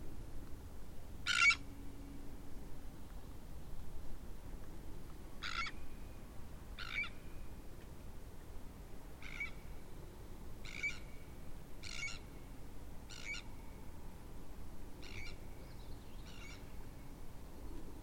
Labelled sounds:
Sandwich Tern (Thalasseus sandvicensis)
- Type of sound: call
- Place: Bangor, North Down, Northern Ireland, United Kingdom
- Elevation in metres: 10
- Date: 2013-04-28 06:30
- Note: Typical call from a coasting Sandwich Tern. I was recording a singing Whitethroat in coastal scrub and, like a bolt out of the blue, the Sandwich Tern passed behind me. The first call is loudest because the bird was closest. I like the stillness of the background due to an almost calm sea. Moreover, it was a rare event to have no other bird sounds interjecting. Moments before, Herring Gulls, Eiders, Rock Pipit and Whitethroat were all vocalising. In fact, the Whitethroat can be heard faintly at 0:15. The louder first call from the Sandwich Tern seems to be more homogenous than the subsequent calls. I checked the duration of each call and they are all of almost the same length. Yet the further away the bird travels from the microphones, the closer the call gets to becoming heterogeneous. By this I mean that the classic 'kerrrick' is easier to distinguish when the bird is less close. The very first call, as well as being the loudest, would not strike me as lending itself to a phonetic transcription of 'kerrrick'. To my ears the first call (and less so the second and third delivery) is closer to being monosyllabic. The classic 'kerrrick' features best after, say, 0:14. I guess my impression of a different sound quality related to distance, is connected to how the elements in the acoustic are easier to distinguish when not 'deafeningly close'. I have noticed the same thing with Roseate Terns at a breeding colony: overhead, their call is sometimes closer to being monosyllabic and only with distance does its two-parted 'shoo-ick' pattern come across